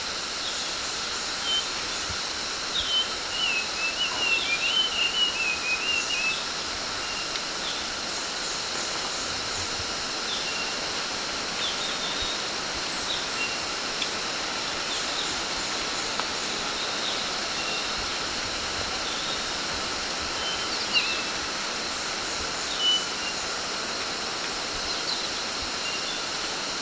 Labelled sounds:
Blue-fronted Blue Flycatcher (Cyornis hoevelli)
- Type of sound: song